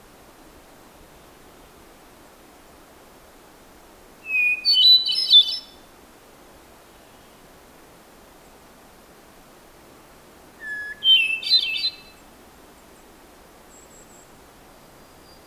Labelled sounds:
Hermit Thrush (Catharus guttatus)
- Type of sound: song